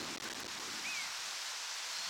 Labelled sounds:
Common Buzzard (Buteo buteo)
- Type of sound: flight call
- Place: The Lodge RSPB reserve, Sandy, United Kingdom
- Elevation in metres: 30
- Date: 2020-11-13 12:58